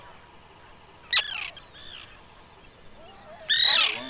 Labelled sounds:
Common Tern (Sterna hirundo)
- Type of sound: call
- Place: South Beach, Chatham, Barnstable County, Massachusetts, United States
- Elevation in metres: 0
- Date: 2010-08-07
- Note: Calls given by a flyover bird